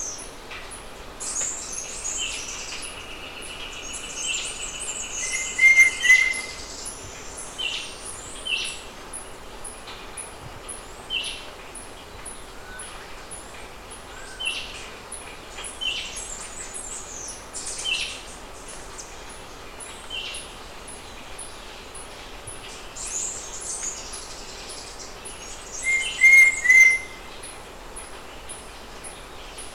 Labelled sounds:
Yellow-breasted Antpitta (Grallaria flavotincta)
- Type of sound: song